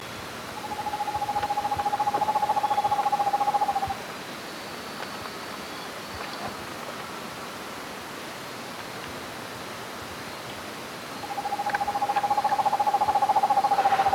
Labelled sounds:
Foothill Screech Owl (Megascops roraimae)
- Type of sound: song
- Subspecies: roraimae
- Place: Upper escalera, Bolivar, Venezuela
- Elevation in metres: 1000
- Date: 2002-08-01 05:00
- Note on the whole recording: ID certainty 100%. (Archiv. tape 157 side A track 8 seq. A)